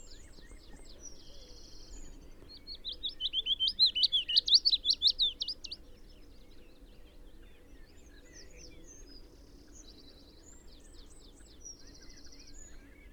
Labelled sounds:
Willow Warbler (Phylloscopus trochilus)
- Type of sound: song
- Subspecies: trochilus
- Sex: male
- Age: adult
- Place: Ryedale District, (near Weaverthorpe), North Yorkshire, England, United Kingdom
- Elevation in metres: 100
- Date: 2020-04-30 06:57